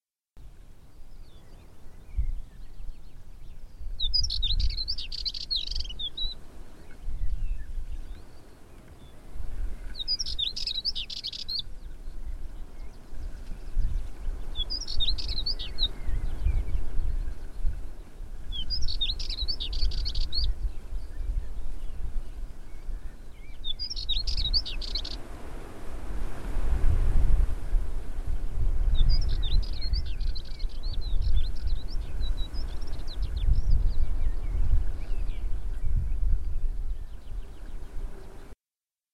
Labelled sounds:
Spectacled Warbler (Curruca conspicillata)
- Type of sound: song
- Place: Breisgau-Hochschwarzwald (near Feldberg (Schwarzwald)), Freiburg, Baden-Württemberg, Germany
- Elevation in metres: 1400
- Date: 2015-06-10 20:30
- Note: recording slightly amplified. Last part of recording shows extended song in song flight, but quite weak volume